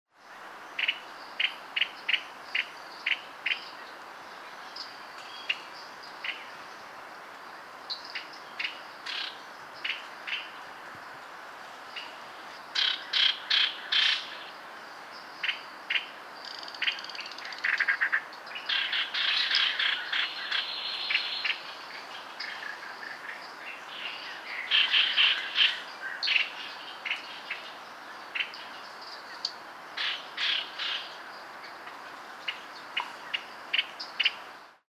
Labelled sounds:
Placid Greenbul (Phyllastrephus placidus)
- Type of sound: call
- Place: Magamba forest reserve, Tanga, Tanzania
- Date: 2019-11-03 07:00